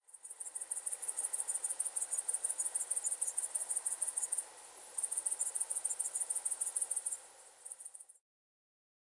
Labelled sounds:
European Pied Flycatcher (Ficedula hypoleuca)
- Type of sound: nocturnal flight call
- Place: Landsort, Nynäshamn Municipality, Stockholms län, Sweden
- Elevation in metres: 10
- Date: 2021-08-21 02:00